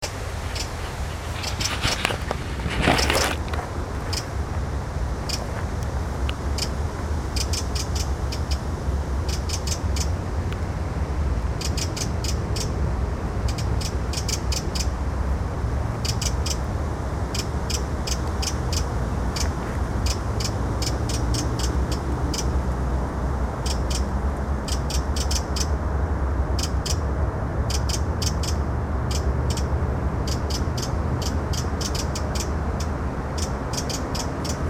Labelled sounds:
Redwing (Turdus iliacus)
- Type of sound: alarm call
- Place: Botanicheskiy sad (near Cheboksary), Gorod Cheboksary, Chuvashia, Russian Federation
- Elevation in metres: 160
- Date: 2020-07-08 16:00